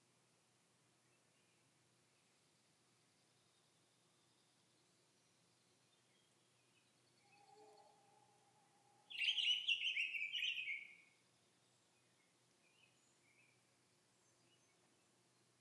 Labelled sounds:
Pine Grosbeak (Pinicola enucleator)